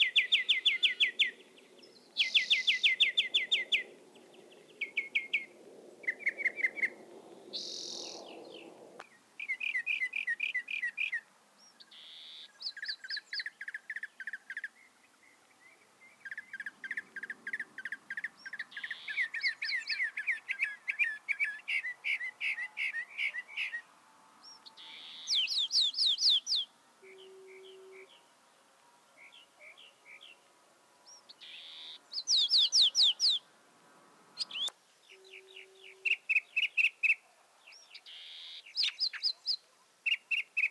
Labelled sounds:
Northern Mockingbird (Mimus polyglottos)
- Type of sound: song